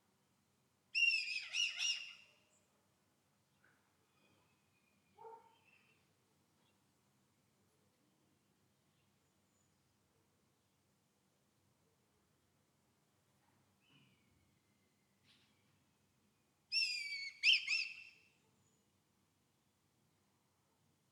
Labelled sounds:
Red Kite (Milvus milvus)
- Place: Arrondissement de Corte (near Poggio-di-Venaco), Haute-Corse, Corse, France
- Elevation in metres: 650
- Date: 2021-07-10 07:00